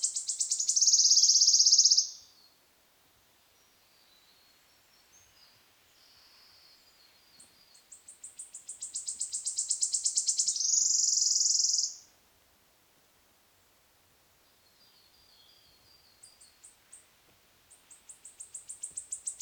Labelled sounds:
Wood Warbler (Phylloscopus sibilatrix)
- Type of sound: song